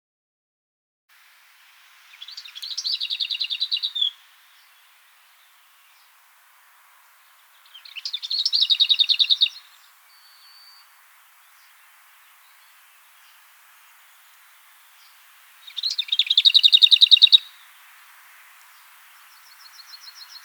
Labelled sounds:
Lesser Whitethroat (Curruca curruca)
- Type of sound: song
- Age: adult
- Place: Thaininger Flur (near Thaining), Landsberg/Lech, Upper Bavaria, Bavaria, Germany
- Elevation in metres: 700
- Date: 2022-06-03 06:52
- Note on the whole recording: sings in a hedgerow beside the street